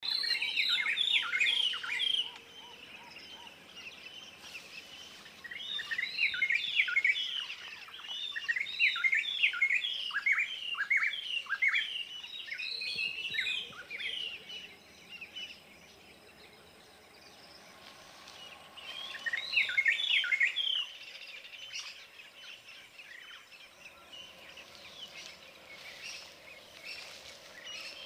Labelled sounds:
White-browed Robin-Chat (Cossypha heuglini)
- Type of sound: duet, song
- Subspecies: heuglini
- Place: Paraa Lodge, Murchison Falls NP, Acholl District, Uganda
- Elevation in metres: 630
- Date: 2010-06-21 7:15
- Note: antiphonal duet pair, zosterops-like parts from female; birds not seen; elevation approximate